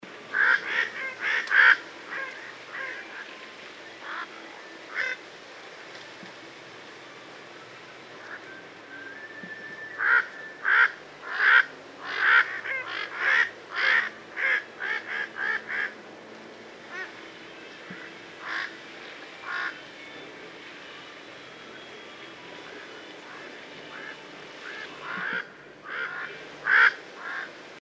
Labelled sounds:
Chihuahuan Raven (Corvus cryptoleucus)
- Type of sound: call
- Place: Laguna Fierro, Nuevo Casas Grandes, Chihuahua, Mexico
- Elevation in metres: 1400
- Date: 2013-08-09 13:27
- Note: calls from a flock of 150; 2nd recording of these birds